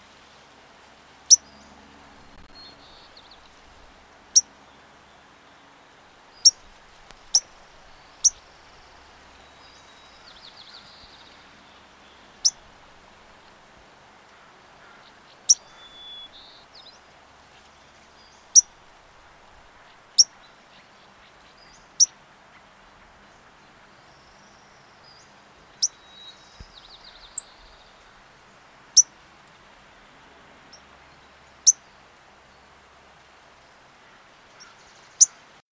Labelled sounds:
White-crowned Sparrow (Zonotrichia leucophrys)
- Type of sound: call
- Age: adult
- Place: Port Hadlock-Irondale, Jefferson County, Washington, United States
- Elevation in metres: 0
- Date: 2020-06-28 12:49
- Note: habitat grassy peninsula adjacent to beach and river mouth. Birds in young pine trees calling to each other